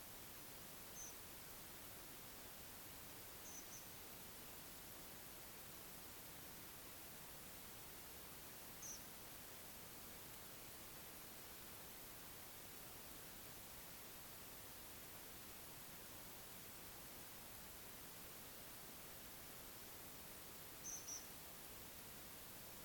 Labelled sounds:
Tree Pipit (Anthus trivialis)
- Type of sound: nocturnal flight call
- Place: Cheshire St, Audlem, Cheshire, England, United Kingdom
- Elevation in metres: 70
- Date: 2020-08-19 04:10
- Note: One of a number (>3) of birds passing over in a 30 minute pulse